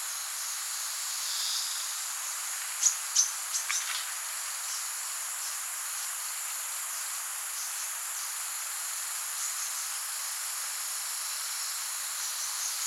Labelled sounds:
Plain Sunbird (Anthreptes simplex)
- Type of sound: begging call